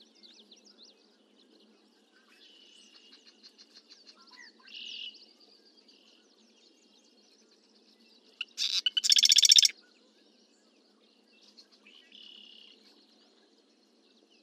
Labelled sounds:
Marsh Wren (Cistothorus palustris)
- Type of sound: song